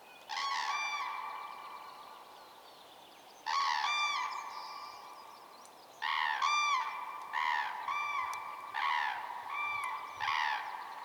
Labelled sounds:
Common Crane (Grus grus)